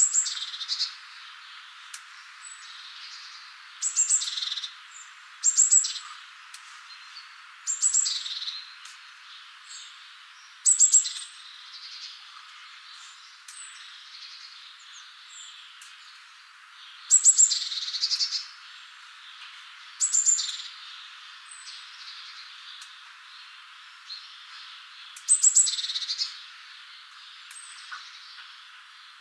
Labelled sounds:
Eurasian Blue Tit (Cyanistes caeruleus)
- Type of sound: 'alarm angry'